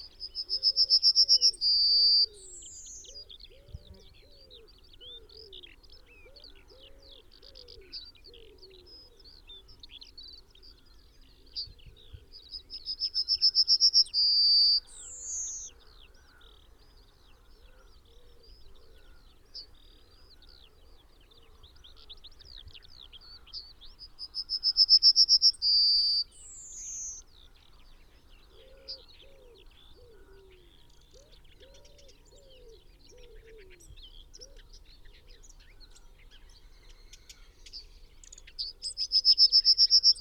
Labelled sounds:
Yellowhammer (Emberiza citrinella)
- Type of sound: song